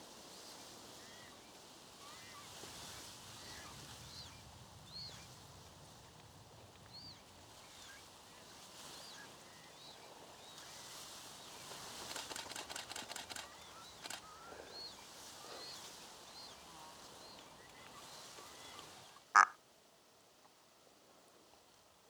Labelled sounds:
Red-throated Loon (Gavia stellata)